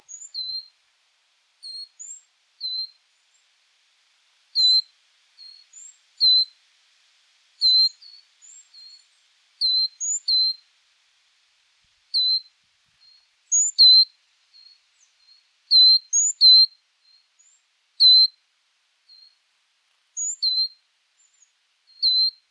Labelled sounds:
Coal Tit (Periparus ater)
- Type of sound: call
- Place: Siuntio, Uusimaa, Finland
- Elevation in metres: 90
- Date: 2021-06-11 14:15
- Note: Two birds at the breeding site in the coniferous forest